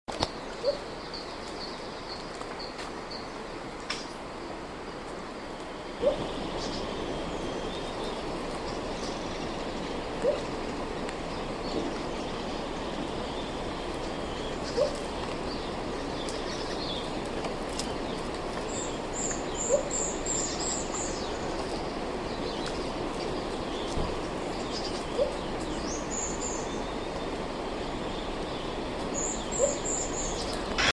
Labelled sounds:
Pitta-like Ground Roller (Atelornis pittoides)
- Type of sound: call
- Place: Ranomafana National Park, Haute Matsiatra, Fianarantsoa, Madagascar
- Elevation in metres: 1200
- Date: 2013-11-15 17:00